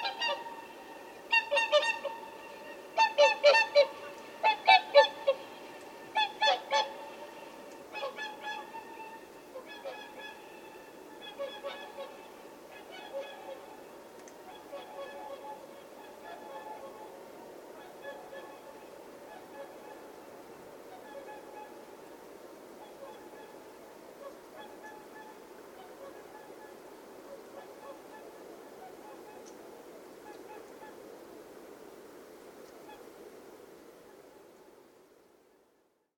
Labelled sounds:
Whooper Swan (Cygnus cygnus)